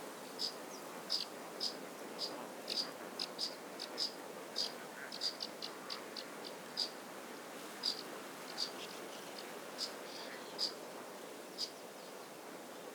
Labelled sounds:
Rock Martin (Ptyonoprogne fuligula)
- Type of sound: flight call